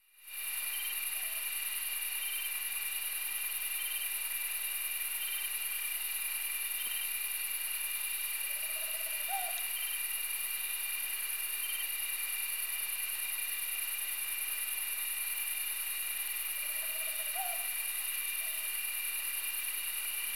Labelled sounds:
Tropical Screech Owl (Megascops choliba)
- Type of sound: call
- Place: Vereda La Máquina, Pacho, Cundinamarca, Colombia
- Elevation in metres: 1800
- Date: 2018-02-03 20:30